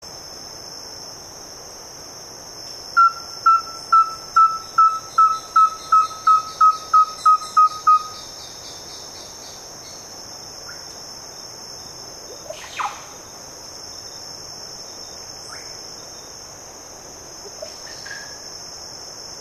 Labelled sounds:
Rusty-belted Tapaculo (Liosceles thoracicus)
- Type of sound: song
- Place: Reserva Natural La Isla Escondida, Orito, Putumayo, Colombia
- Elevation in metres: 850
- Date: 2016-07-22 09:50